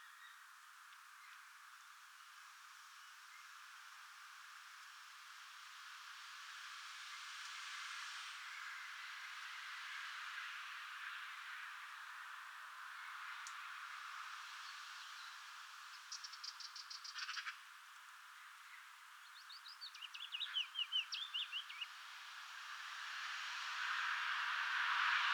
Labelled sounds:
Willow Warbler (Phylloscopus trochilus)
- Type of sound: song